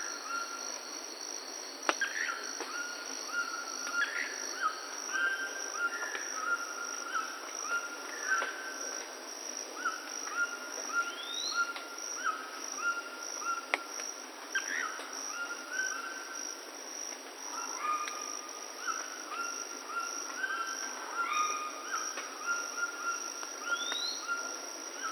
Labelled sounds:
Snow-capped Manakin (Lepidothrix nattereri)